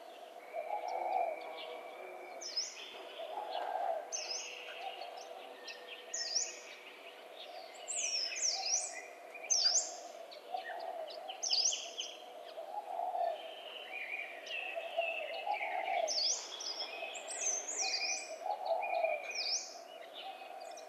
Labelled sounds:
Yellow-browed Warbler (Phylloscopus inornatus)